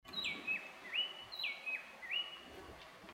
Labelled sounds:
Grey-breasted Wood Wren (Henicorhina leucophrys)